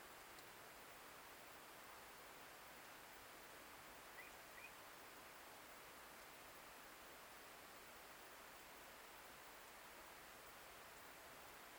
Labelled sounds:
Pied Avocet (Recurvirostra avosetta)
- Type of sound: nocturnal flight call
- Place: North Norfolk District (near Northrepps), Norfolk, England, United Kingdom
- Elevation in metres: 50
- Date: 2018-04-14 02:00